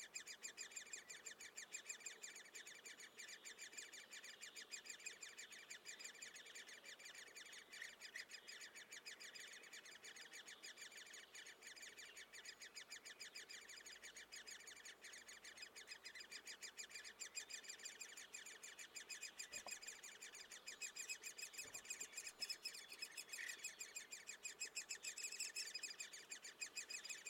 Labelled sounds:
Great Spotted Woodpecker (Dendrocopos major)
- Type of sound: begging call